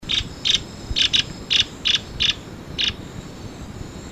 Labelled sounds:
Stub-tailed Antbird (Sipia berlepschi)
- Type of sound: call
- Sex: female
- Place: Esmeraldas: 18.5 road km NNW Alto Tambo, Ecuador
- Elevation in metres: 450
- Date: 1992-02-13